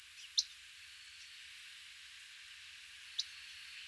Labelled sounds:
Least Flycatcher (Empidonax minimus)
- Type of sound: call
- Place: Laguna de Texcoco, Texcoco Municipality, Estado de México, Mexico
- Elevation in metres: 2200
- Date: 2022-08-15 10:06